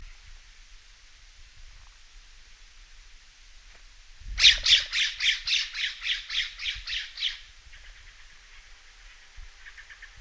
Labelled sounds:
California Scrub Jay (Aphelocoma californica)
- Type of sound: call
- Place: Mount Laguna, CA, United States
- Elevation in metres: 1400
- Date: 2007-02-21 09:50
- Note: ID certainty 100%. (Archiv. tape 501 side A track 110 seq. A)